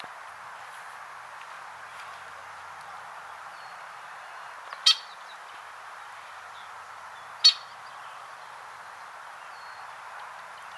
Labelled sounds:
Red-winged Blackbird (Agelaius phoeniceus)
- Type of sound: call
- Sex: male
- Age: adult
- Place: Swan Lake, Victoria, Vancouver Island, BC, Canada
- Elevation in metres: 10
- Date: 2022-04-10 14:30
- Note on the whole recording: Single male calling from bushes next to shore of Swan Lake